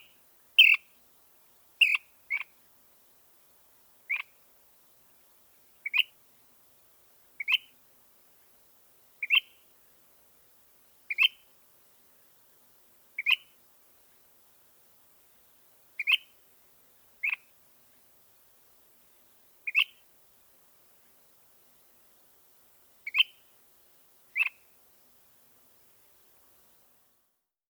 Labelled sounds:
Ash-throated Flycatcher (Myiarchus cinerascens)
- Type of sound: call